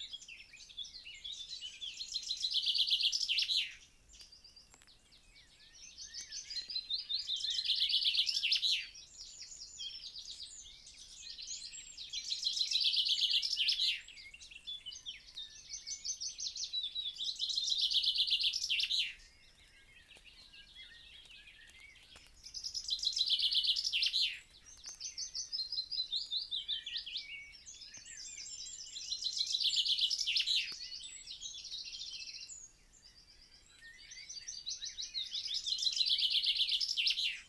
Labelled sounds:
Common Chaffinch (Fringilla coelebs)
- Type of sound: song